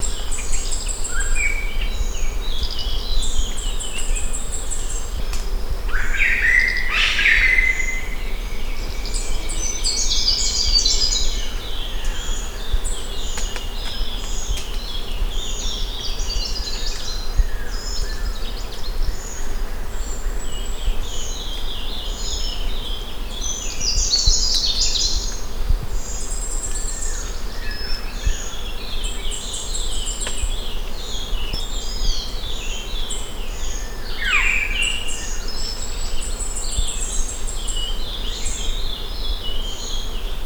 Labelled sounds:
Forest Fody (Foudia omissa)
- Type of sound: call
- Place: Bemanevika, Bealanana District, Mahajanga Province, Madagascar
- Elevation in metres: 1600
- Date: 2020-12-02 09:30